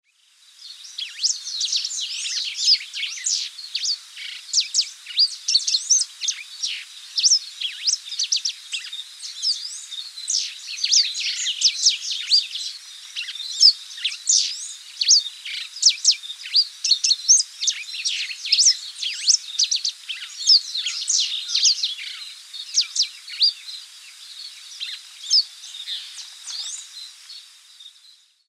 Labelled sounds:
Black-and-chestnut Warbling Finch (Poospiza whitii)
- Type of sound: song
- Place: Villa General Belgrano, Cordoba, Argentina
- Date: 2002-12-30
- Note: Sometimes considered full species: Black-and-chestnut Warbling-Finch From Birds Sounds of Southern South America by Lopez-Lanus (2008)